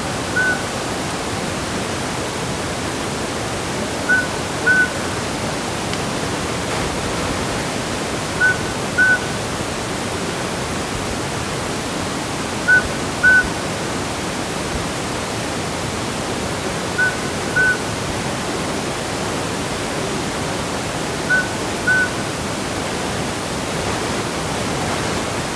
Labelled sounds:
Mountain Scops Owl (Otus spilocephalus)
- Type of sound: call